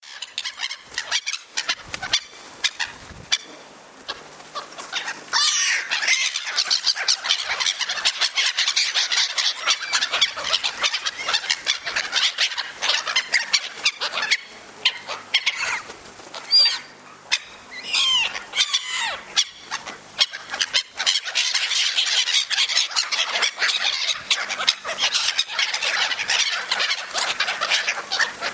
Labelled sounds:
Black-headed Gull (Chroicocephalus ridibundus)
- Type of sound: call
- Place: Friedrichshafen Hafen (near Friedrichshafen), FN, Baden-Wurttemberg, Germany
- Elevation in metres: 400
- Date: 2015-02-01 11:00
- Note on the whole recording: a group of 50 birds